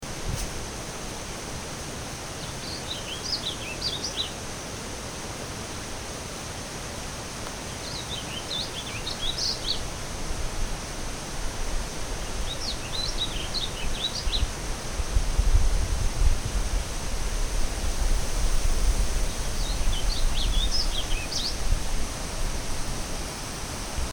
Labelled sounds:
Warbling Vireo (Vireo gilvus)
- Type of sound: song
- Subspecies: swainsoni
- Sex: male
- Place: Spring Creek, Elko County, Nevada, United States
- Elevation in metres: 2300
- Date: 2021-06-14 08:30